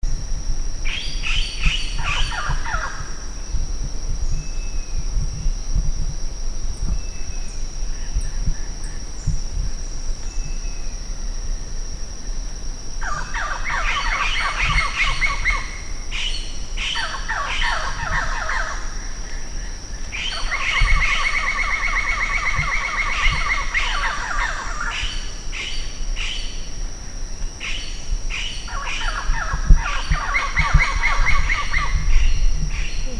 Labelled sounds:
Blue-headed Parrot (Pionus menstruus)
- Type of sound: flight call
- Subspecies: reichenowi
- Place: Porto Seguro, Bahia, Brazil
- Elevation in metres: 80
- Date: 2012-10-20 06:30
- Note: FNJV 29850 - Casa da Floresta